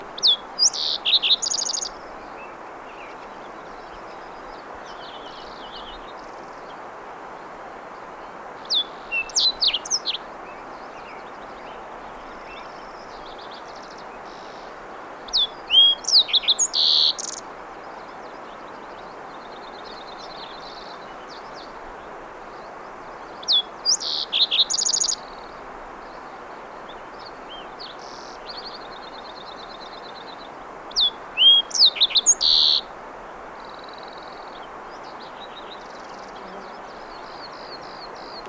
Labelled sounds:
Green-tailed Towhee (Pipilo chlorurus)
- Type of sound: song
- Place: Island Lake Trail, Elko County, Nevada, United States
- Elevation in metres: 2800
- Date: 2016-06-28 05:00